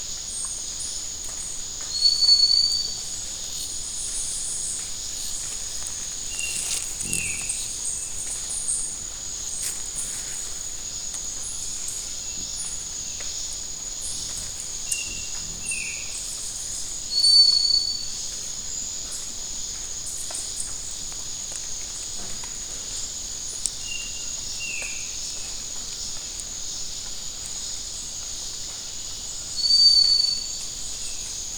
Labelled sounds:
Berlepsch's Tinamou (Crypturellus berlepschi)
- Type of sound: song
- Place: Silanche Bird Sanctuary, Ecuador
- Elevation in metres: 400
- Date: 2022-01-22 08:20